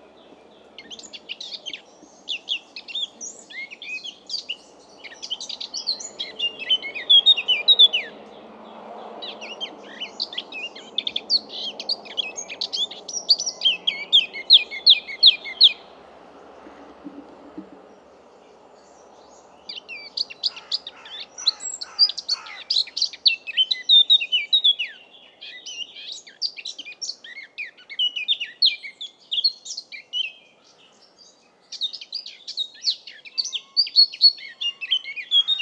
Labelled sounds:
Eurasian Blackcap (Sylvia atricapilla)
- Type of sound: song